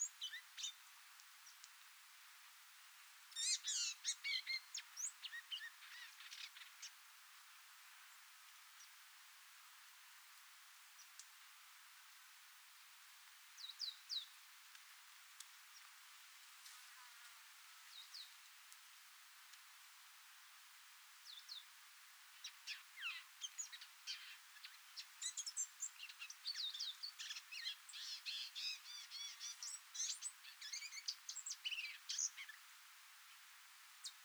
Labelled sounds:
Blue-grey Gnatcatcher (Polioptila caerulea)